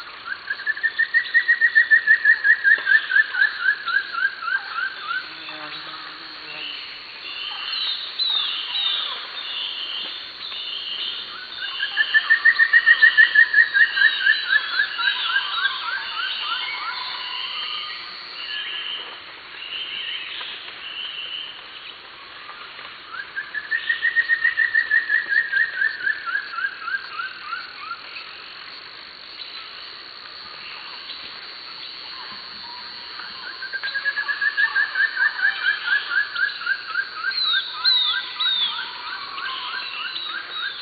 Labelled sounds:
Dusky-capped Woodcreeper (Lepidocolaptes fuscicapillus)
- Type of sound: song